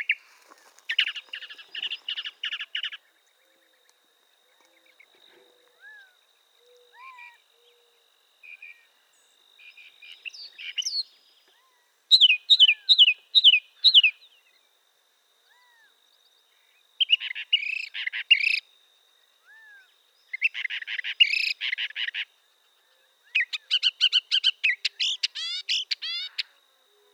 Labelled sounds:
Northern Mockingbird (Mimus polyglottos)
- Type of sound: song